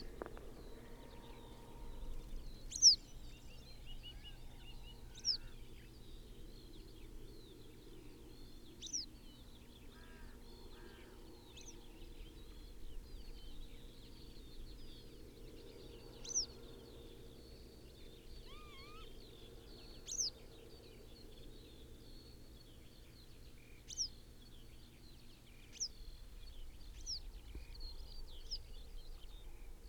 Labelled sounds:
Western Yellow Wagtail (Motacilla flava)
- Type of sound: flight call
- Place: Ryedale District (near Helperthorpe), North Yorkshire, England, United Kingdom
- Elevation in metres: 80
- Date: 2014-06-23 05:41